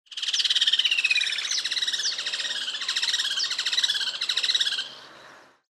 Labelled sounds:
Woodland Kingfisher (Halcyon senegalensis)
- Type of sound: call
- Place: Lake Ziway, Ethiopia
- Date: 2015-12-07 16:30